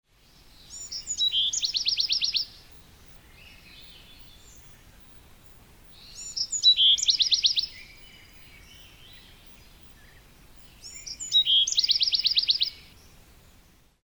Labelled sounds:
Bewick's Wren (Thryomanes bewickii)
- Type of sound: song
- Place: NE Union Hill Rd, King Co., WA, United States
- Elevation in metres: 207
- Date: 2009-06-14 6:10